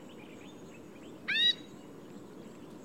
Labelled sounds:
Grey-backed Camaroptera (Camaroptera brevicaudata)
- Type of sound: call
- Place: Lemouroudugou lake, Cascades, Burkina Faso
- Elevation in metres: 280
- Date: 2012-12-01 09:30